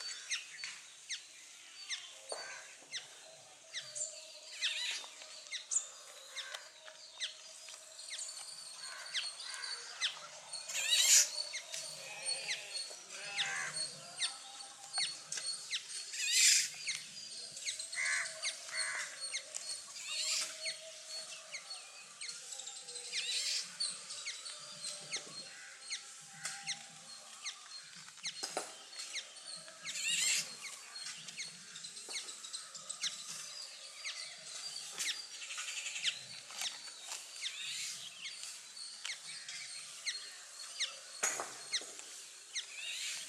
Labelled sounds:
Indian Golden Oriole (Oriolus kundoo)
- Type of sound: begging call, call
- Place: Thailavaram, Kanchipuram, Tamil Nadu, India
- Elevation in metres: 40
- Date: 2019-08-03 08:00